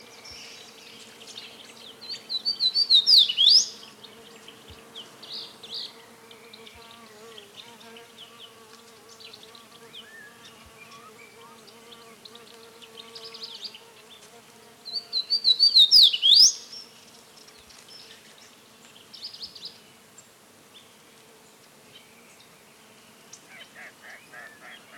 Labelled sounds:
Fan-tailed Warbler (Basileuterus lachrymosus)
- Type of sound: song
- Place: El Jacal de San Antonio area, Colima, Mexico
- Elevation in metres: 1000
- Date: 2002-03-27 09:00
- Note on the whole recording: ID certainty 100%. (Archiv. tape 142 side B track 27 seq. A)